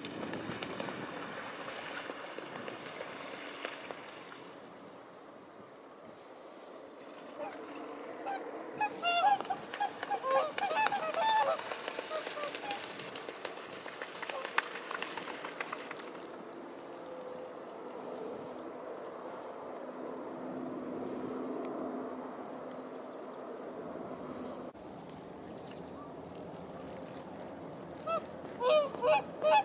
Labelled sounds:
Whooper Swan (Cygnus cygnus)